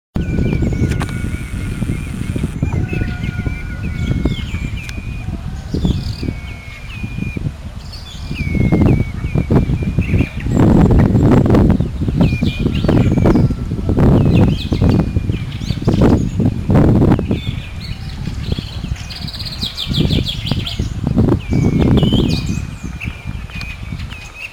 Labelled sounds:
Common Redshank (Tringa totanus)
- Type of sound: flight call, song
- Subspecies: totanus
- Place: Toky, Pidvolochys'kyi district, Ternopil's'ka oblast, Ukraine
- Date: 2017-03-23 10:00